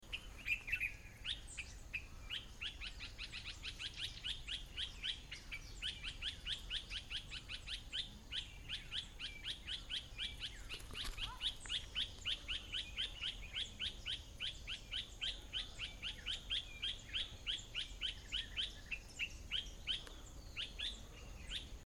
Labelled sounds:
Dark-capped Bulbul (Pycnonotus tricolor)
- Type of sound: alarm call
- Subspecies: tricolor
- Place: Maruri, Nairobi, Kenya
- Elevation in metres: 1800
- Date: 2008-05-01 08:10